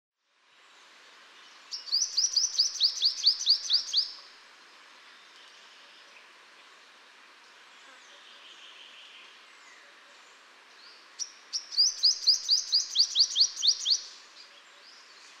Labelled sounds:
Purple Sunbird (Cinnyris asiaticus)
- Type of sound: song
- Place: Chinnar Wildlife Sanctuary--Chinnar, Tiruppur County, Tamil Nadu, India
- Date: 2017-04-16 9:30